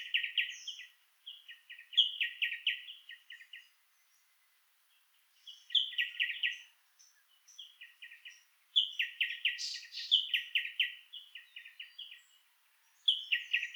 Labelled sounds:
Pin-striped Tit-Babbler (Mixornis gularis)
- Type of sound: song